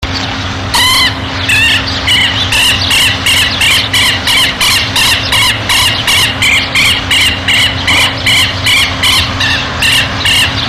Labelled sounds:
Southern Lapwing (Vanellus chilensis)
- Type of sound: song
- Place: Facultad de Veterinaria, Universidad de Chile, La Pintana, Santiago., Chile
- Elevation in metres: 600
- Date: 2004-05-12 00:02